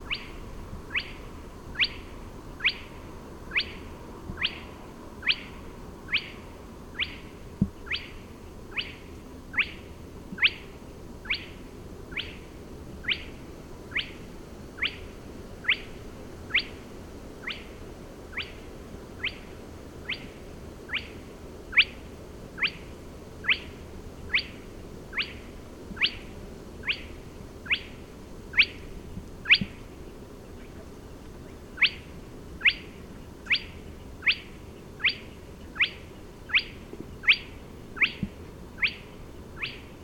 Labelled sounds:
Spotted Crake (Porzana porzana)
- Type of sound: song
- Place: Tierp Municipality, Uppsala län, Sweden
- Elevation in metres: 0
- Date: 2019-05-07 22:30